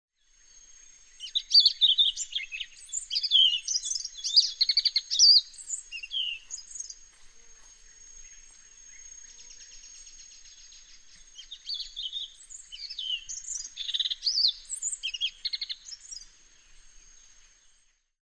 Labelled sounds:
Streaky Seedeater (Crithagra striolata)